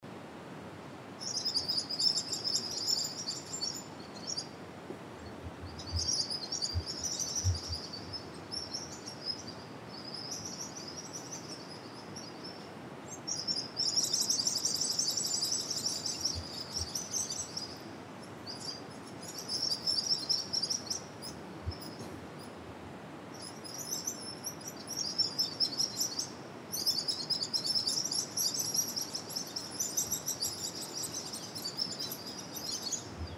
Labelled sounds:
Swallow-winged Puffbird (Chelidoptera tenebrosa)
- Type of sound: call, flight call
- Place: Ferreira Gomes, Amapá, Brazil
- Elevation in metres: 70
- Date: 2017-06-21 13:00
- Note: A group of 7 birds